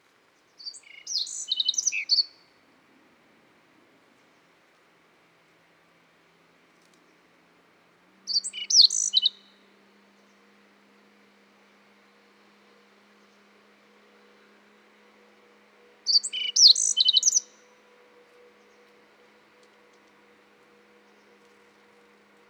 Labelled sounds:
Black-faced Bunting (Emberiza spodocephala)
- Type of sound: song
- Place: Slyudyansky District, Irkutskaya oblast, Russian Federation
- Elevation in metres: 500
- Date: 2019-06-27 05:00